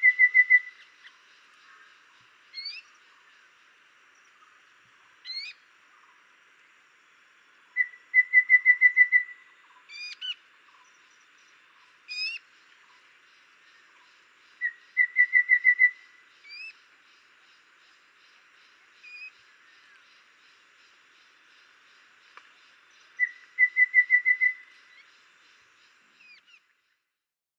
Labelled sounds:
Golden Babbler (Cyanoderma chrysaeum)
- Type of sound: song